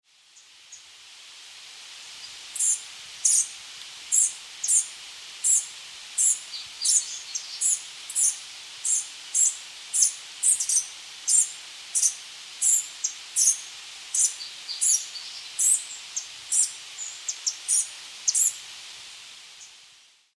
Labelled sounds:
Three-striped Warbler (Basileuterus tristriatus)
- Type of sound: begging call
- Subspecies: daedalus
- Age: juvenile
- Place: Pichincha: 1-4 km SSW of Tandayapa, Ecuador
- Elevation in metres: 1900